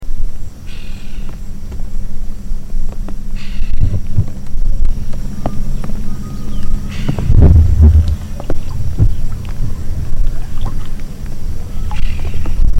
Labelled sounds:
Black-capped Donacobius (Donacobius atricapilla)
- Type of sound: call
- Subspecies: nigrodorsalis
- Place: Sani lodge, Napo, Ecuador
- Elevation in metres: 200
- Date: 2009-07-06 17:15